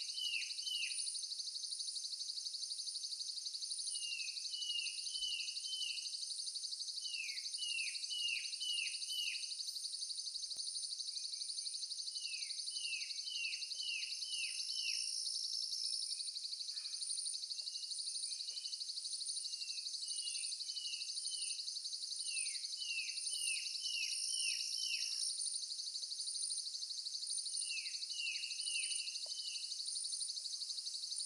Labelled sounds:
Slate-colored Antbird (Myrmelastes schistaceus)
- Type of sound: song